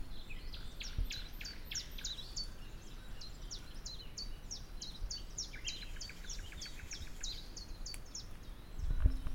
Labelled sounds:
Common Chiffchaff (Phylloscopus collybita)
- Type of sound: song
- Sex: male
- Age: adult
- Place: Rebigue, Haute-Garonne, Occitanie, France
- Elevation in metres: 280
- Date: 2020-04-19 09:30